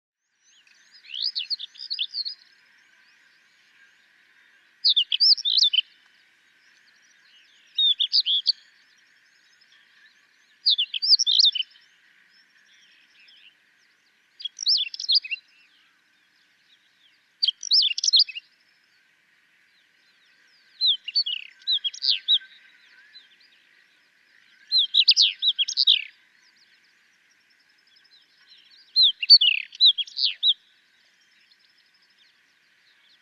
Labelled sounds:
Sykes's Lark (Galerida deva)
- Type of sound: song
- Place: Near Bonthagahalli, Mysore County, Karnataka, India
- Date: 2017-04-20 8:00
- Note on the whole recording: Song flight